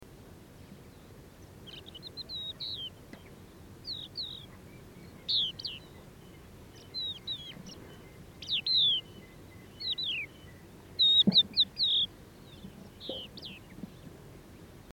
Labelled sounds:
Crested Lark (Galerida cristata)
- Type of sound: song
- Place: Jarziz Farm, Oman
- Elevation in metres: 10
- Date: 2010-01-30 11:00
- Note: two birds together: displaying (head-nodding) or threat, have to look it up